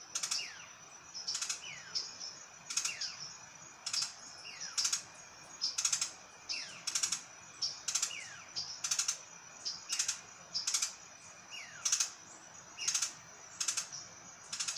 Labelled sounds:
Rufous-and-white Wren (Thryophilus rufalbus)
- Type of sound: call